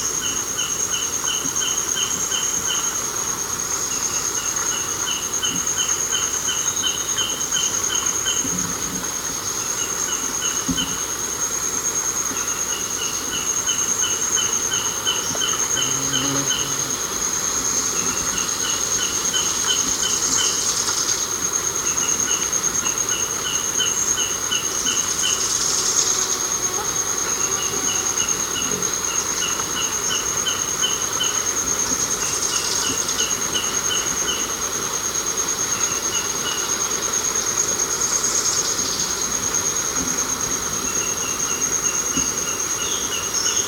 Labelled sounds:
Choco Tapaculo (Scytalopus chocoensis)
- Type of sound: song